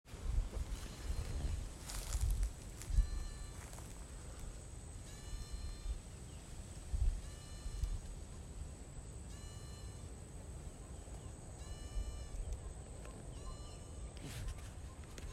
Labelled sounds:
Green-backed Camaroptera (Camaroptera brachyura)
- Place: Mtubatuba (near Saint Lucia), uMkhanyakude District Municipality, KwaZulu-Natal, South Africa
- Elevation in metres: 20
- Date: 2023-12-15 15:30
- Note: Was recording another bird when this bird rushed through the bushes. Unfortunately, I couldn;t really see it